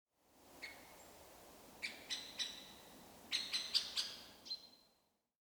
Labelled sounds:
Middle Spotted Woodpecker (Dendrocoptes medius)
- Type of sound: call
- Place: Souvigny-de-Touraine, Indre-et-Loire, Centre-Val de Loire, France
- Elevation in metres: 140
- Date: 2022-12-27 12:10